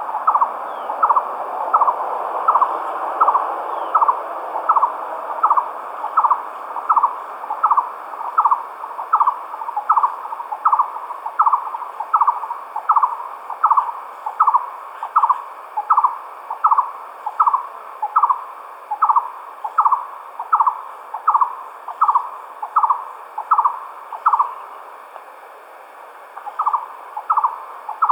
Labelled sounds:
Blue-throated Barbet (Psilopogon asiaticus)
- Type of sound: song